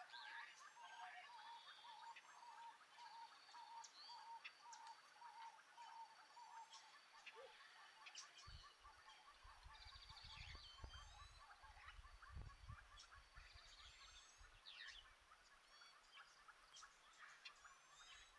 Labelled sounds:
Double-spurred Spurfowl (Pternistis bicalcaratus)
- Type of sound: song